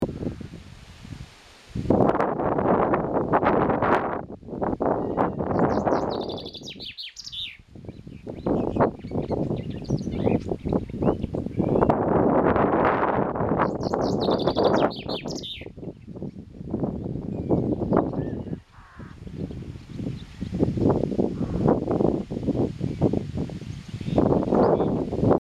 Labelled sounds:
Common Chaffinch (Fringilla coelebs)
- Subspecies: coelebs
- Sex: male
- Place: Toky, Pidvolochys'kyi district, Ternopil's'ka oblast, Ukraine
- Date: 2017-06-04 11:45
- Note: male on branch: singing and preening